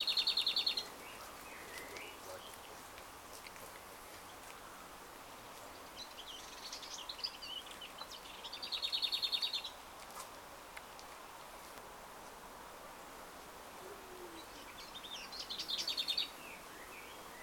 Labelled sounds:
Lesser Whitethroat (Curruca curruca)
- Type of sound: song
- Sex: male
- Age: adult
- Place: Beddington Farm, London, United Kingdom
- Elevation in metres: 30
- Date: 2020-06-14 11:58
- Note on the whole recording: Edited slightly, with some background noise of transport removed. Adult was singing in a patch of woodland, likely breeding nearby. Recorded using Tascam DR-05x recorder